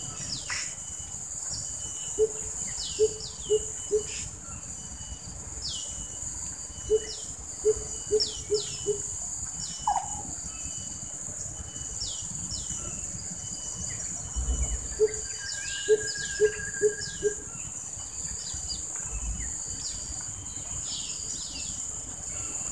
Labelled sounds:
Lesser Coucal (Centropus bengalensis)
- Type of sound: call
- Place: Singapore Kranji Marshes, Singapore
- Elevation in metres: 10
- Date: 2018-06-30 10:15
- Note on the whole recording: More than one bird